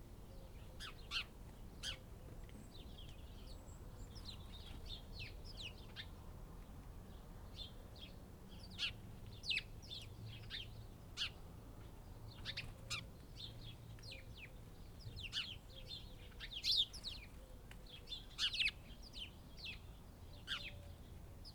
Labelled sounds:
House Sparrow (Passer domesticus)
- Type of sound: call